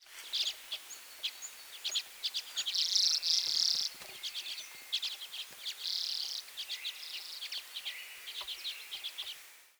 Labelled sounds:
Common Redpoll (Acanthis flammea)
- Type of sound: flight call
- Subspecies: flammea
- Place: Koitjärve, Kuusalu Parish, Harju maakond, Estonia
- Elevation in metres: 80
- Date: 2021-04-13 08:00